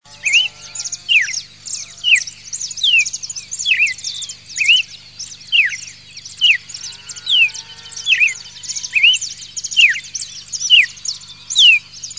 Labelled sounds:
Red-crested Cardinal (Paroaria coronata)
- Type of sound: song
- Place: Estancia el Relincho, San José, Uruguay
- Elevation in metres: 100
- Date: 2005-01-16 00:04